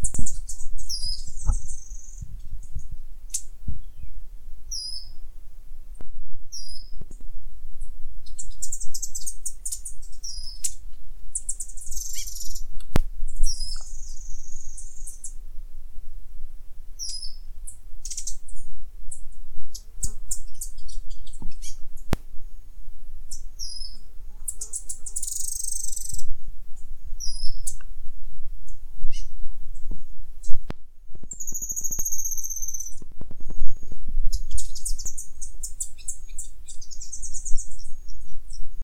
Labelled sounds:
Hooded Tanager (Nemosia pileata)
- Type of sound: song